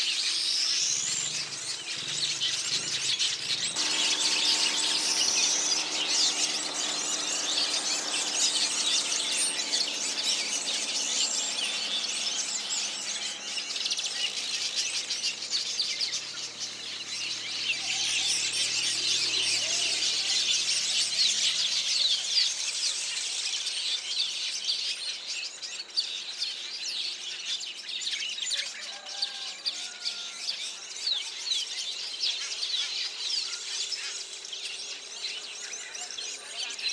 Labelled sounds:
Village Weaver (Ploceus cucullatus)